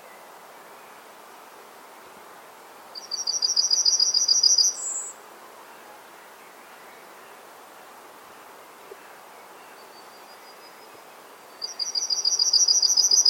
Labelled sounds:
Yellowhammer (Emberiza citrinella)
- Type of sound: song